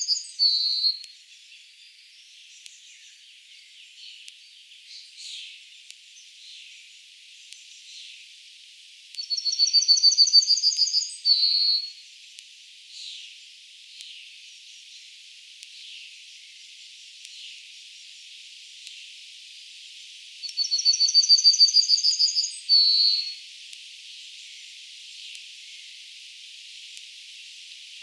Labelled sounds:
Yellowhammer (Emberiza citrinella)
- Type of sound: song